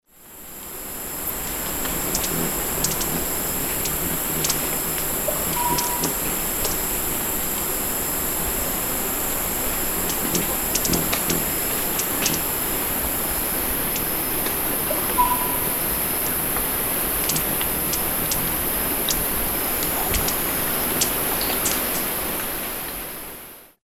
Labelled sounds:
Violet-headed Hummingbird (Klais guimeti)
- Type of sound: flight call
- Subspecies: guimeti
- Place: Napo: km 11.6 Narupa-Loreto road, Ecuador
- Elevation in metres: 1275